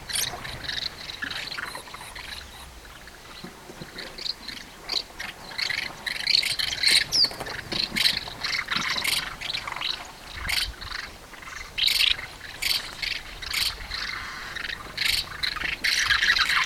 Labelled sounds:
Common House Martin (Delichon urbicum)